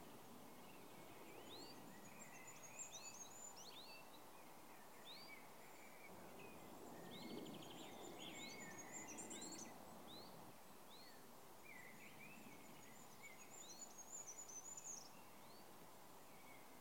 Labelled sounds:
Goldcrest (Regulus regulus)
- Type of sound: song
- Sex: male
- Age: adult
- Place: Vysoké Tatry, Tatranská Štrba, Slovakia
- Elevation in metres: 925
- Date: 2023-05-11 17:30
- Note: In a spruce forest with clearing of Betulus & Salix sp. (some Pinus sylvestris)